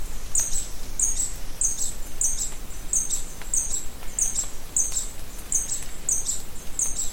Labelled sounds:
Purple-crowned Plovercrest (Stephanoxis loddigesii)
- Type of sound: song
- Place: Cachoeira Saltinho, Rio dos Cedros, Santa Catarina, Brazil
- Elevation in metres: 750
- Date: 2018-07-26 08:00